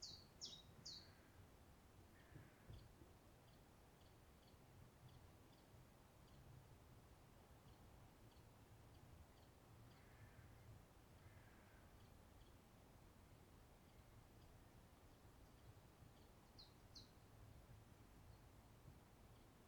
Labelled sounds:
Common Chiffchaff (Phylloscopus collybita)